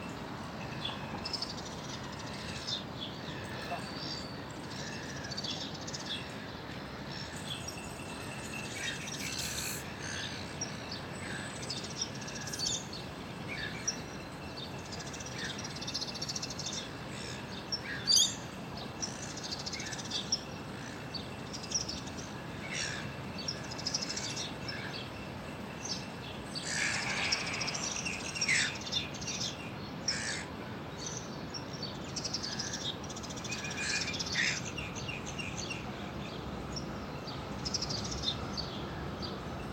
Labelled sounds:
House Sparrow (Passer domesticus)
- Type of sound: alarm call
- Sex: male
- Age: adult
- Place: Batman Park, Melbourne, City of Melbourne, Victoria, Australia
- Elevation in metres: 0
- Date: 2022-12-26 06:03
- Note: chittering alarm call of male which had been singing from its nest site and was ousted by a pair of Common Mynas; the sparrow remained by the nest site making this call while mynas inspected the area